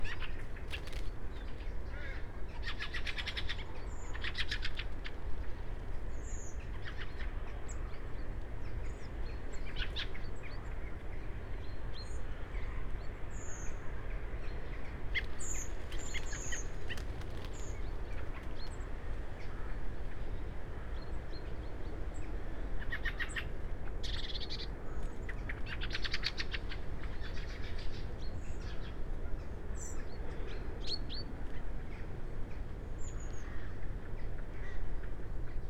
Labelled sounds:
Fieldfare (Turdus pilaris)
- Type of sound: call
- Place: Ryedale District (near West Lutton), North Yorkshire, England, United Kingdom
- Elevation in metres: 100
- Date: 2016-12-09 08:35